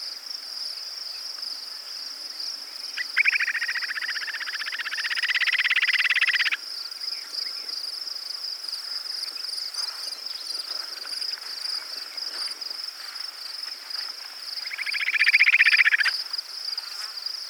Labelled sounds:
Upland Sandpiper (Bartramia longicauda)